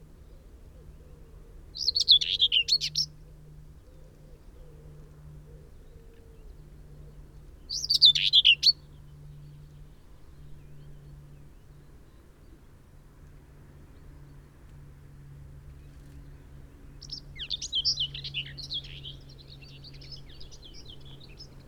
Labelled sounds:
Common Whitethroat (Curruca communis)